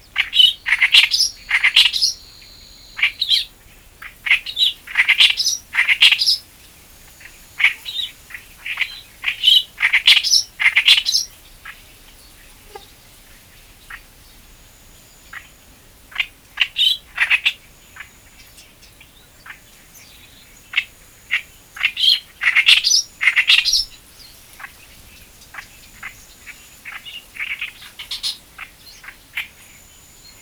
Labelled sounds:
Clamorous Reed Warbler (Acrocephalus stentoreus)
- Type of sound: song